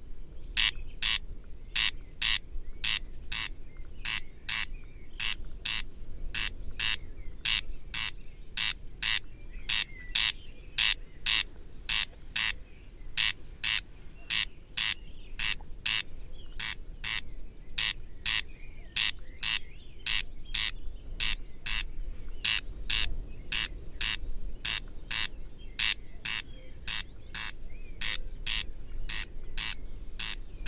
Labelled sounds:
Corn Crake (Crex crex)
- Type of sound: song